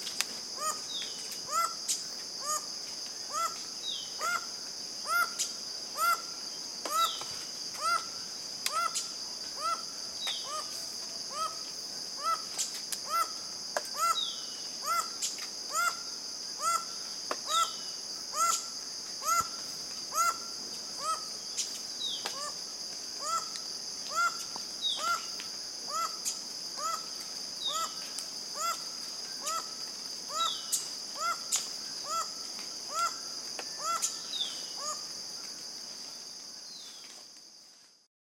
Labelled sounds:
Chestnut-tipped Toucanet (Aulacorhynchus derbianus)
- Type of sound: song